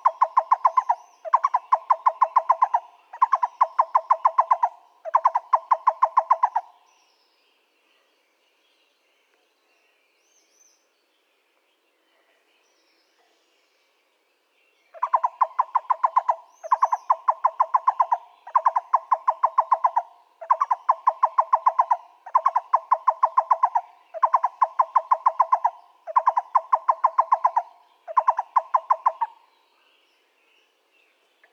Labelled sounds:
Chinese Barbet (Psilopogon faber)
- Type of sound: song